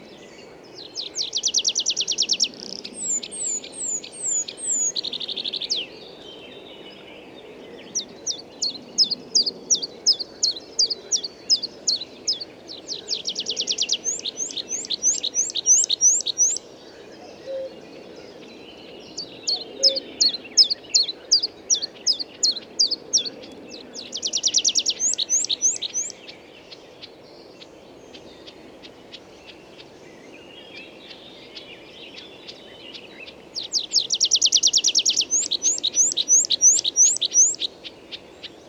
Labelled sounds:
Tree Pipit (Anthus trivialis)
- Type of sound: song
- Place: Offenbach (near Langen (Hessen)), Darmstadt, Hessen, Germany
- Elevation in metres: 100
- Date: 2022-05-08 11:00